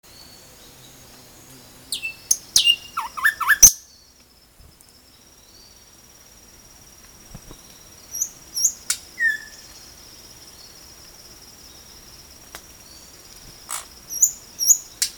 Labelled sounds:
Thrush Nightingale (Luscinia luscinia)
- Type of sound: call, song, subsong
- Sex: male
- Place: Abchasia, Pizunda, Georgia
- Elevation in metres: 80
- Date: 2014-08-21 06:30